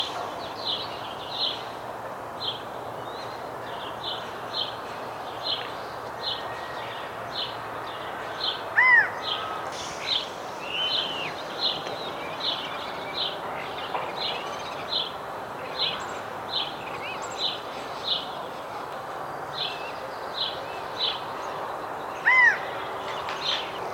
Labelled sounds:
California Quail (Callipepla californica)
- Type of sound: call
- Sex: male
- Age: adult
- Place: Vancouver Island (near Victoria), Capital, British Columbia, Canada
- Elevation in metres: 0
- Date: 2021-04-17 17:00
- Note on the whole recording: Eight calls of single male perched 1 meter above ground on small shrub in dense shrubbery on ocean edge